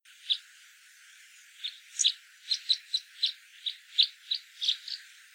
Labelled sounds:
Red Crossbill (Loxia curvirostra)
- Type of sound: call
- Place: Leersum, Utrechtse Heuvelrug, Utrecht, Netherlands
- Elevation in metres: 10
- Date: 2013-08-03 14:19
- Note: Group in flight